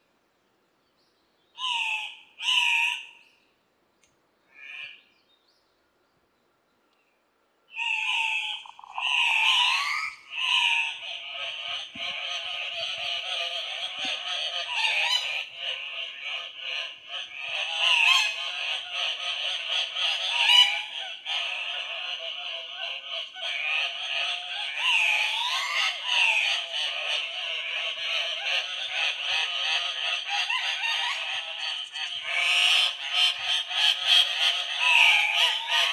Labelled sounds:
Andean Cock-of-the-rock (Rupicola peruvianus)